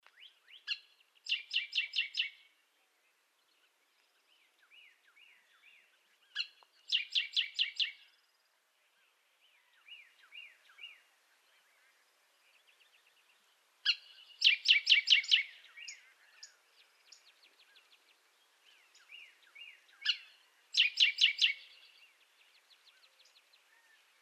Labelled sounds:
Canyon Towhee (Melozone fusca)
- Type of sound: song
- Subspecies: mesoleuca
- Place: Portal, Arizona, United States
- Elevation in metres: 1400
- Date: 2015-05-12 04:57
- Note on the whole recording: Individual No 1 recorded today